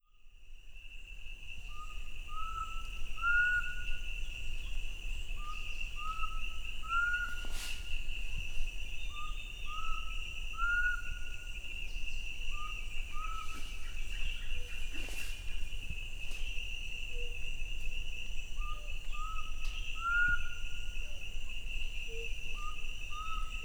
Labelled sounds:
Black Cuckoo (Cuculus clamosus)
- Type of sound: song
- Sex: male
- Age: adult
- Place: New Eddubiase Forest South entrance, Ghana
- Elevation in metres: 180
- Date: 2023-08-13 07:00
- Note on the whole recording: Location approximate. Bird calling from forest. Seen poorly in flight only. Same individual as uploaded at XC842898